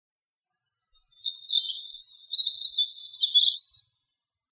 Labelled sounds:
Verditer Flycatcher (Eumyias thalassinus)
- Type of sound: song
- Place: Mului, Gunung Lumut Protection Forest, East Kalimantan, Borneo, Indonesia
- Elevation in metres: 380
- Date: 2005-04-09
- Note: Early morning. Path through hutan adat, near river. Recording heavily filtered to remove loud river noise